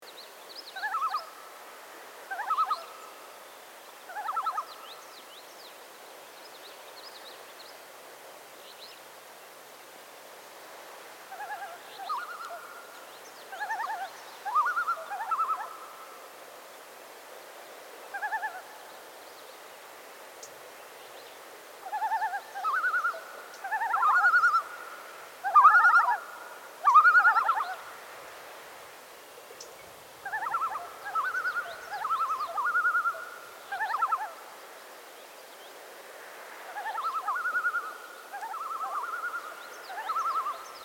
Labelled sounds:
Common Loon (Gavia immer)
- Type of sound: call
- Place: Big Bay State Park, Ashland, Wisconsin, United States
- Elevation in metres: 190
- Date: 2013-06-22 06:26
- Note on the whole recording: Tremolo duet from a pair with two young birds swimming alongside and riding on the backs of a parent. Recorded with internal microphones of Olympus LS-10S